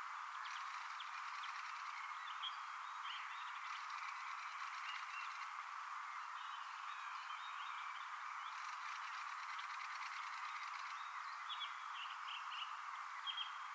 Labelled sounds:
Mistle Thrush (Turdus viscivorus)